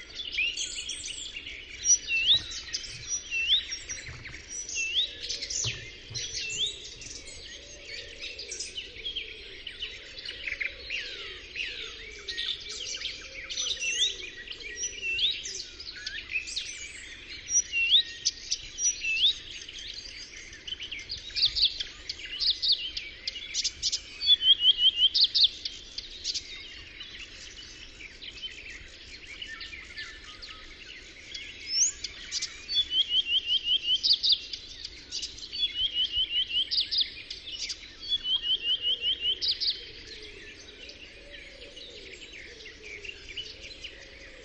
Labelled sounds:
Blyth's Reed Warbler (Acrocephalus dumetorum)
- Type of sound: song